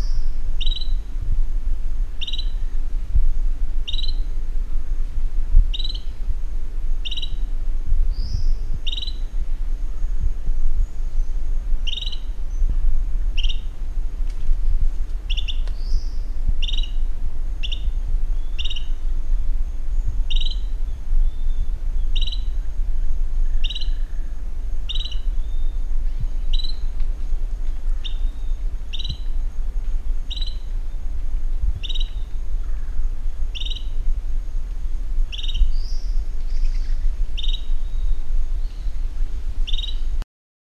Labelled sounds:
Eared Pygmy Tyrant (Myiornis auricularis)
- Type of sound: song